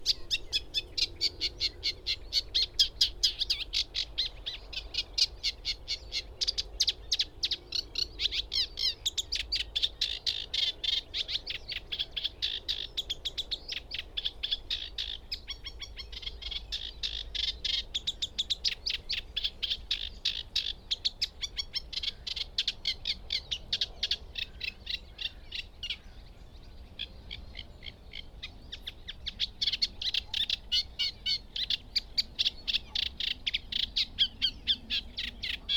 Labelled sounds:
Eurasian Reed Warbler (Acrocephalus scirpaceus)
- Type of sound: song
- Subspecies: scirpaceus
- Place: Mendip District, (near Westhay), Somerset, England, United Kingdom
- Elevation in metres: 0
- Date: 2019-04-26 14:36